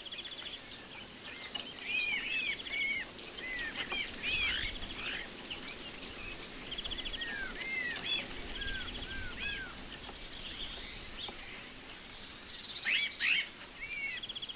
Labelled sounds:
Iberian Magpie (Cyanopica cooki)
- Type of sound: call